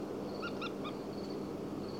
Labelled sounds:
Common Moorhen (Gallinula chloropus)
- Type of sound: nocturnal flight call
- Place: Ambazac, Haute-Vienne, Nouvelle-Aquitaine, France
- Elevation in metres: 400
- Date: 2020-06-01 01:30